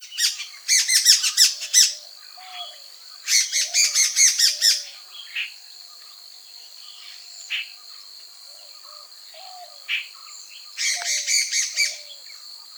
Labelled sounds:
Jungle Babbler (Argya striata)
- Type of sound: call
- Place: Manipal, Udupi, Karnataka, India
- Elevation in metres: 100
- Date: 2016-11-23 08:00